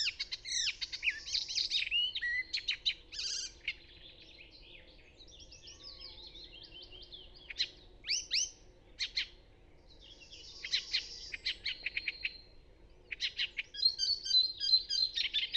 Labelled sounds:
Icterine Warbler (Hippolais icterina)